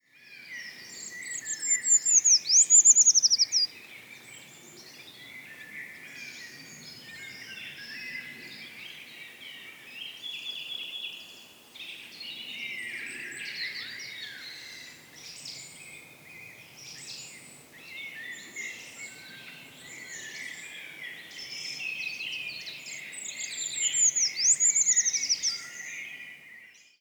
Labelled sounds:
Eurasian Treecreeper (Certhia familiaris)
- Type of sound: song
- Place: Alleuze, Cantal, Auvergne Rhône-Alpes, France
- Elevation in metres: 850
- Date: 2016-04-09 20:10
- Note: Responding to short playback of call. High-pass filtered (500Hz, 6dB)